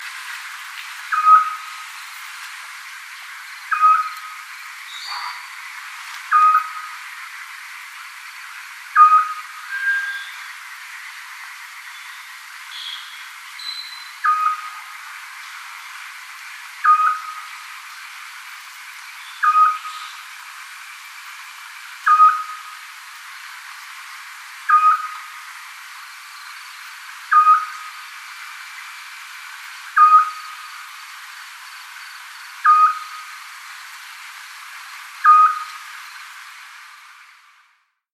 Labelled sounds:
Eurasian Scops Owl (Otus scops)
- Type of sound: song
- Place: Lesbos Prefecture, North Aegean, Egeo, Greece
- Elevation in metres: 0
- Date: 2014-04-24 22:00